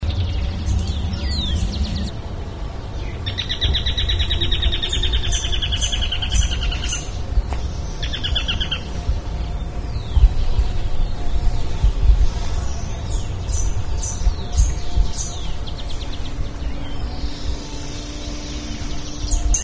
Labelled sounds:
Silvery-throated Spinetail (Synallaxis subpudica)
- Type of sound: song
- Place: Cerro de la Conejera (Bogota), Colombia
- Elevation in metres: 2500
- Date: 2009-07-03 08:00